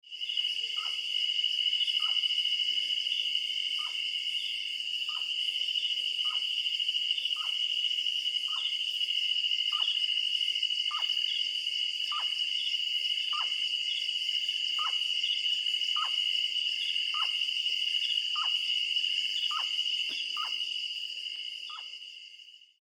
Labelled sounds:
Brown Nightjar (Veles binotatus)
- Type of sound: song
- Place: Kakum NP, Ghana
- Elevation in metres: 140
- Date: 2017-11-04 18:46